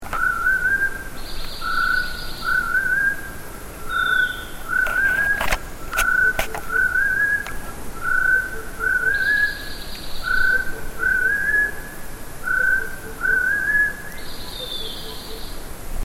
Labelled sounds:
Chestnut-breasted Partridge (Arborophila mandellii)
- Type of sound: song
- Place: Yongkala, Bhutan
- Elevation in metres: 1600
- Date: 2011-07-04 18:03